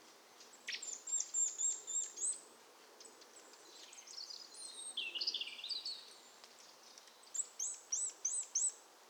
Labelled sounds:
Eurasian Nuthatch (Sitta europaea)
- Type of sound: alarm call, call, flight call
- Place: Rambouillet, Yvelines, Île-de-France, France
- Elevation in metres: 170
- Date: 2020-03-07 07:00